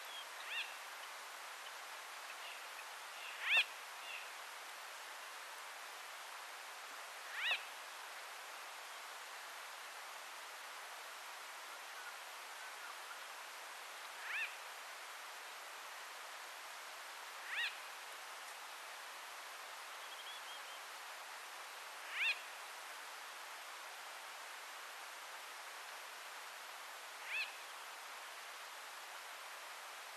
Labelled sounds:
White-fronted Bee-eater (Merops bullockoides)
- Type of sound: call
- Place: Grahamstown, Western District, Eastern Cape, South Africa
- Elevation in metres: 460
- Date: 2017-07-22 11:00